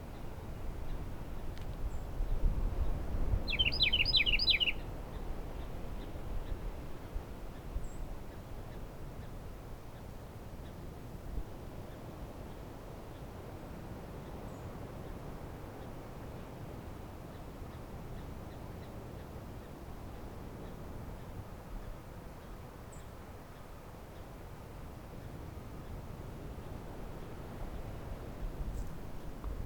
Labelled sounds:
Carolina Wren (Thryothorus ludovicianus)